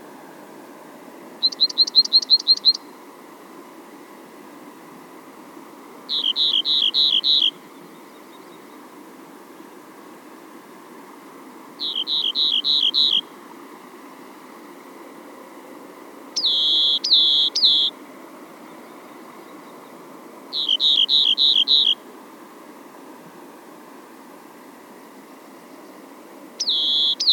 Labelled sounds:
Rock Wren (Salpinctes obsoletus)
- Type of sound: call
- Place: Dorr Canyon, San Gabriel Mountains, Los Angeles County, California, United States
- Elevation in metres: 2300
- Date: 2019-06-16 11:43
- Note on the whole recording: Recorded at a range of about 7 meters while the bird was perched atop a short Jeffrey pine along the side of the road. On a north-facing slope near a brook with willows, lots of rocks, and an open forest of Jeffrey pine, sugar pine, and white fir. Equipment: Sony PCM-M10 recorder, Sennheiser ME62 microphone, and a Telinga 22 inch parabolic dish. Edits to the file: trimmed